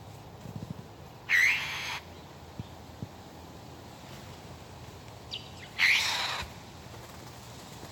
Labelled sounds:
Great Bowerbird (Chlamydera nuchalis)
- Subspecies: nuchalis
- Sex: male
- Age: adult
- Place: Charles Darwin University, Darwin Municipality, Northern Territory, Australia
- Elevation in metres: 10
- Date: 2021-06-27 08:27